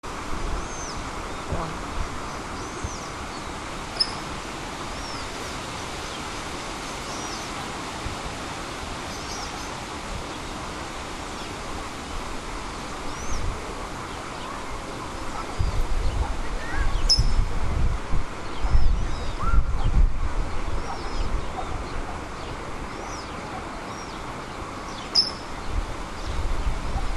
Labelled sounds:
Eurasian Coot (Fulica atra)
- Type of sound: begging call, call
- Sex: female
- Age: juvenile
- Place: parque del alamillo, sevilla, andalucía, Spain
- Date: 2014-04-18
- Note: Female with chics. Great urban park with natural vegetation and a great lake. Hembra con pollos. el padre buscaba comida cerca. Gran parque periurbano con vegetación autóptona y un gran lago